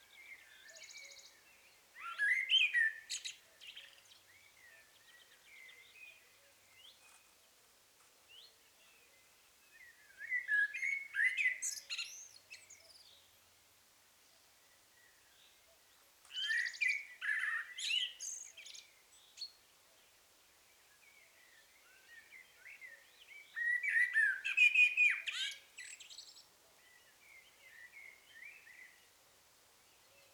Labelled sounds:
Common Blackbird (Turdus merula)
- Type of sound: song